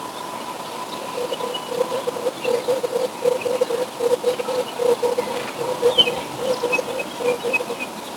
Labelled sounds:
Red Collared Dove (Streptopelia tranquebarica)
- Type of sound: call
- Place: Luzhu District (near Kaohsiung), Kaohsiung City, Taiwan
- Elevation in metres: 10
- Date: 2021-12-11 14:30